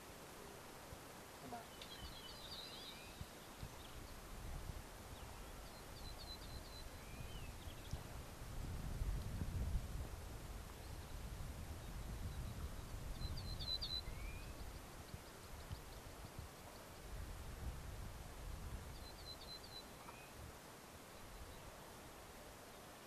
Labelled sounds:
Ortolan Bunting (Emberiza hortulana)
- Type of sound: song